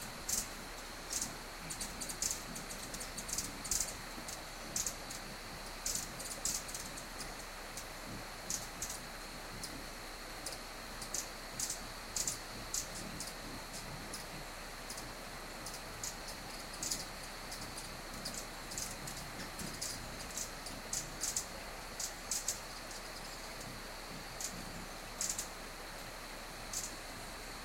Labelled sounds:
Violet Sabrewing (Campylopterus hemileucurus)
- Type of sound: call
- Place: Finca El Pilar, San Cristobal El Bajo, Sacatepequez, Guatemala
- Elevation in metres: 1608
- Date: 2010-08-27
- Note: flight call from single male while feeding